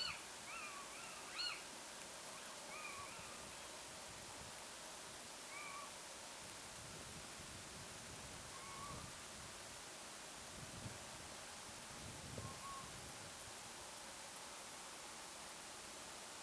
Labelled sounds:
Little Owl (Athene noctua)